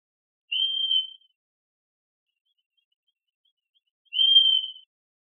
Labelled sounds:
Tawny-faced Gnatwren (Microbates cinereiventris)
- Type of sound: song
- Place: Altos de Campana N.P., Panama province, Panama
- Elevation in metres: 500
- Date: 2005-05-12